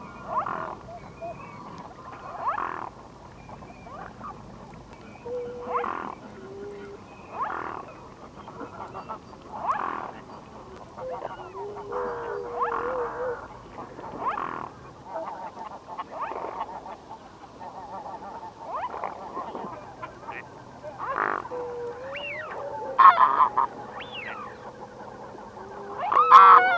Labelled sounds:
Mute Swan (Cygnus olor)
- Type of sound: call, nocturnal flight call, song
- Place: Arrondissement de Sarrebourg-Château-Salins (near Tarquimpol), Moselle, Grand Est, France
- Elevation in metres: 220
- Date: 2023-02-12 07:00